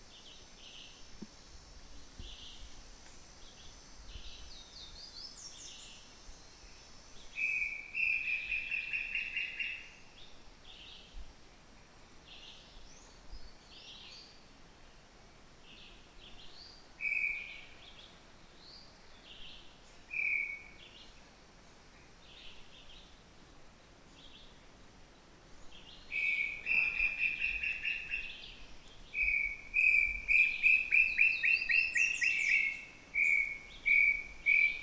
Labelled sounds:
Brown Tinamou (Crypturellus obsoletus)
- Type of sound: song